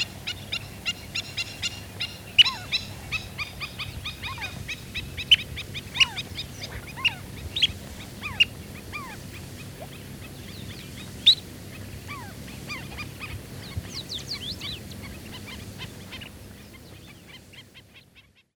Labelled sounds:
Black-necked Stilt (Himantopus mexicanus)
- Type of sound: alarm call